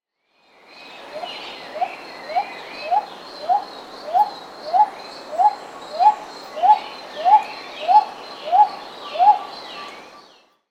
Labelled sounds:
Little Cuckoo-Dove (Macropygia ruficeps)
- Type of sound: song
- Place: Gunung Halimun NP, West Java, Indonesia
- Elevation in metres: 1300
- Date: 2015-02-18 08:00